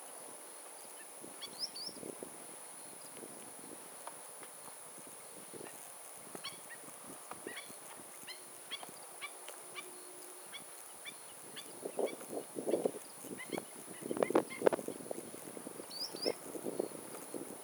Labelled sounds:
Solitary Sandpiper (Tringa solitaria)
- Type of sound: flight call, wind
- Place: Privanzas Los Mochis Ahome, Sinaloa, Mexico
- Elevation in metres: 10
- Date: 2019-09-22 08:00
- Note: moto g5 plus con app Recforge II